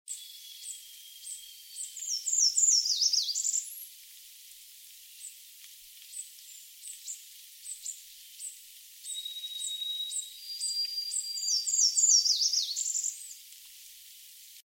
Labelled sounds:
Blackburnian Warbler (Setophaga fusca)
- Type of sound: call, song
- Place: Lincolnville, Waldo, Maine, United States
- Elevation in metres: 200
- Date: 2007-07-04 07:30
- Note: The call in between phrases is identical to the juvenile begging call, but used by an adult male. I'm not sure if this has been previously described